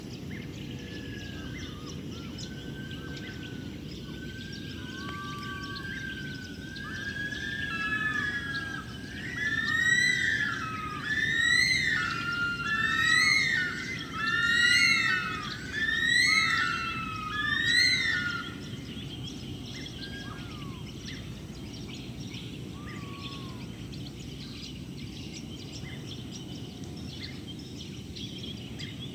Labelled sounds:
Bush Stone-curlew (Burhinus grallarius)
- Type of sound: call
- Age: adult
- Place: Charles Darwin University, Darwin Municipality, Northern Territory, Australia
- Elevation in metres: 10
- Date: 2021-04-20 06:20
- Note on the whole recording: vocalisations by three birds in unison